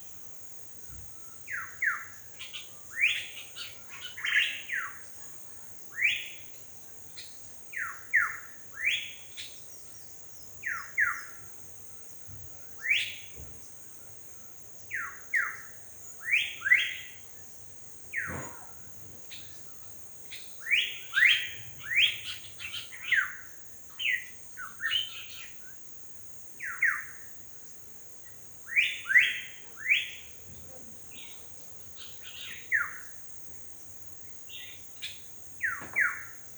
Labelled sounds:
Northern Variable Pitohui (Pitohui kirhocephalus)